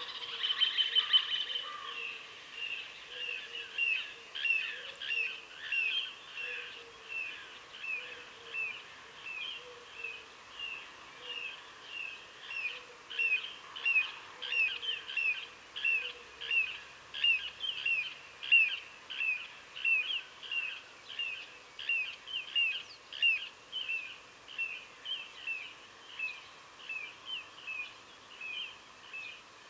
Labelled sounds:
Little Ringed Plover (Charadrius dubius)
- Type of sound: song